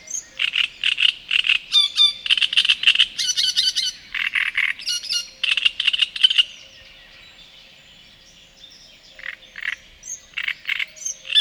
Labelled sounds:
Great Reed Warbler (Acrocephalus arundinaceus)
- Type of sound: song